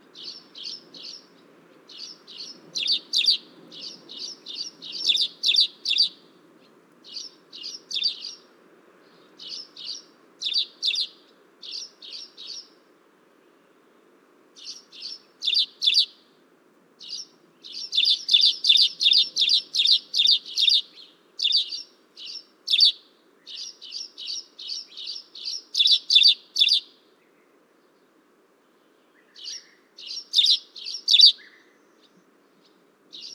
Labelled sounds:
Dead Sea Sparrow (Passer moabiticus)
- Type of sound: call